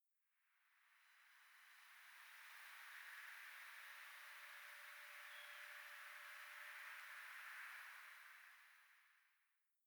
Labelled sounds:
Dunlin (Calidris alpina)
- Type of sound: nocturnal flight call
- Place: Poznań, Poznań, wielkopolskie, Poland
- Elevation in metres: 90
- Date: 2019-10-07 00:00
- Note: High Pass Filter (24dB/2000Hz)